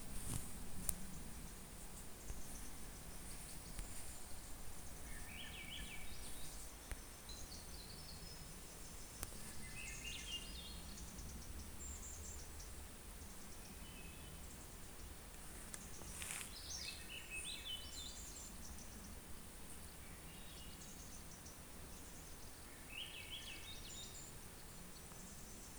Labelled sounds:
Swainson's Thrush (Catharus ustulatus)
- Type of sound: song